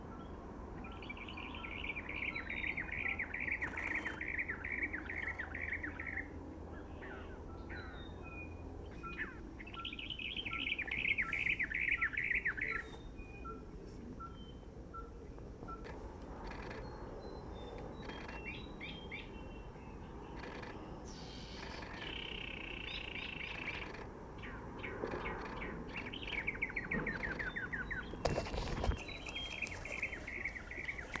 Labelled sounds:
Brown-crowned Tchagra (Tchagra australis)
- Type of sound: song
- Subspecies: ussheri
- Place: Shai Hills Reserve, Ghana
- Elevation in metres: 30
- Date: 2021-11-14 07:30